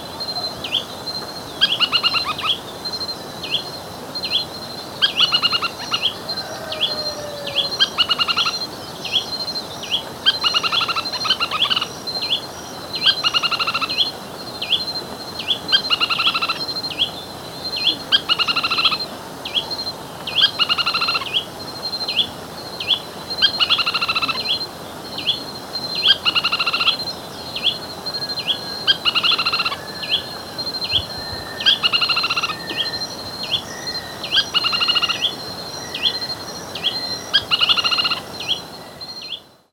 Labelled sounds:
Dark-breasted Spinetail (Synallaxis albigularis)
- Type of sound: song